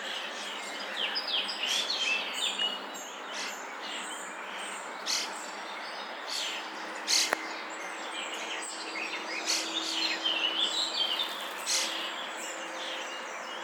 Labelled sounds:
Common Starling (Sturnus vulgaris)
- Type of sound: call